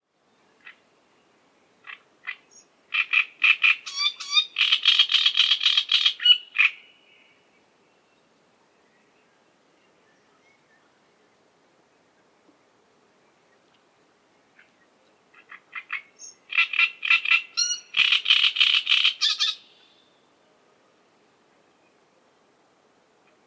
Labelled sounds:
Great Reed Warbler (Acrocephalus arundinaceus)
- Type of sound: song
- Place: Gmina Lubasz (near Krucz), Czarnków-Trzcianka County, Greater Poland Voivodeship, Poland
- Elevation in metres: 60
- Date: 2022-06-12 21:30
- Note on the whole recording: lake with reeds around